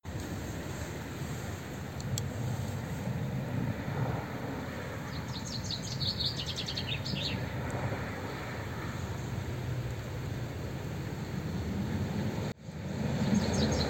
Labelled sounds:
Common Chaffinch (Fringilla coelebs)
- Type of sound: song
- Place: Metropolitana de Huelva (near Punta Umbría), Huelva, Andalucía, Spain
- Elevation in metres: 10
- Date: 2020-02-19 11:02